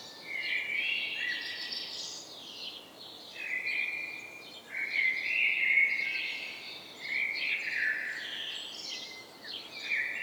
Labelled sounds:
Common Blackbird (Turdus merula)
- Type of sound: song